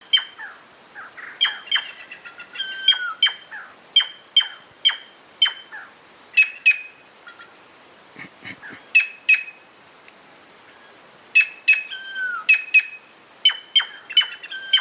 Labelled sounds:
White-naped Jay (Cyanocorax cyanopogon)
- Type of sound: call, song
- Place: Santa Rita do Novo Destino, Goiás, Chácara Jayrson, Brazil
- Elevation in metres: 500
- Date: 2022-04-28 6:39